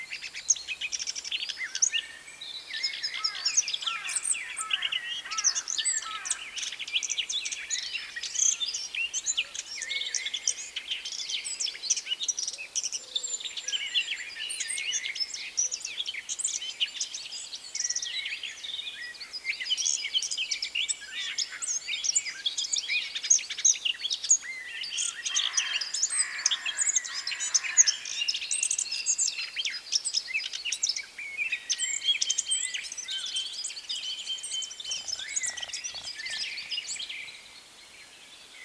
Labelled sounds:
Eurasian Blackcap (Sylvia atricapilla)
- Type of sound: song
- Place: Saint-Pierre, Jura, Bourgogne-Franche-Comté, France
- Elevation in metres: 900
- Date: 2020-04-25 06:30